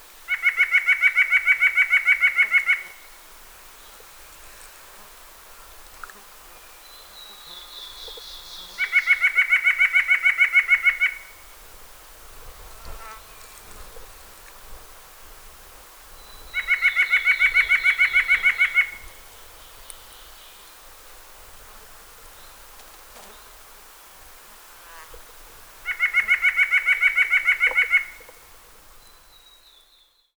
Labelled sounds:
White-breasted Nuthatch (Sitta carolinensis)
- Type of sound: canto